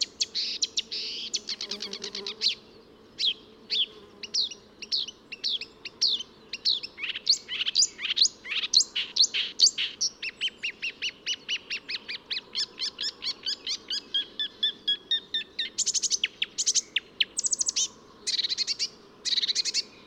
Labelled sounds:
Marsh Warbler (Acrocephalus palustris)
- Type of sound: song